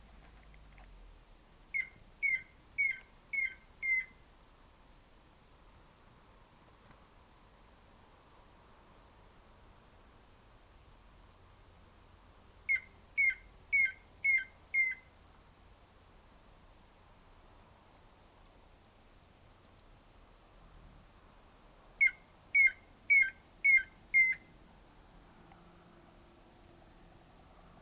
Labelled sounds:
Cajamarca Antpitta (Grallaria cajamarcae)
- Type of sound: song
- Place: KM253.6, 10km east of Cruz Conga, Cajamarca, Peru
- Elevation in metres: 3326
- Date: 2011-06-21 08:58
- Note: After playback. Distance to mic. 3m, bird seen. Singing 0.5m above ground in plantation conifer